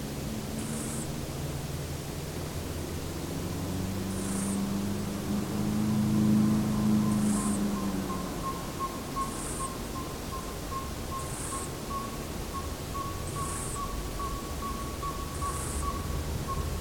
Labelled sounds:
Northern Saw-whet Owl (Aegolius acadicus)